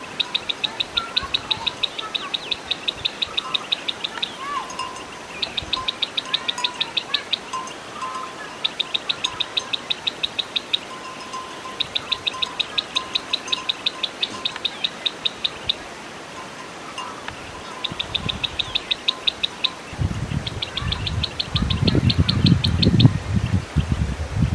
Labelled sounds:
Zitting Cisticola (Cisticola juncidis)
- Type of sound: song
- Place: Ghodaghodi Lake Area, Community Grassland Dora River-Lutecia, Nepal
- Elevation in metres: 200
- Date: 2015-07-24 12:30